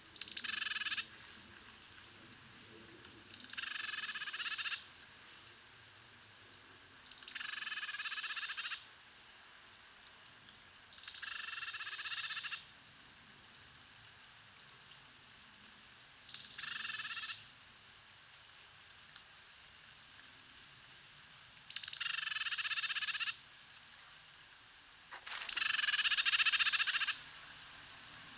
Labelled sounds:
Bridled Titmouse (Baeolophus wollweberi)
- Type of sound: call
- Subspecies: caliginosus
- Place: Santo Tomás Mazaltepec, San Andrés Zautla, Oaxaca, Mexico
- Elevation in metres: 1800
- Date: 2022-07-09 11:13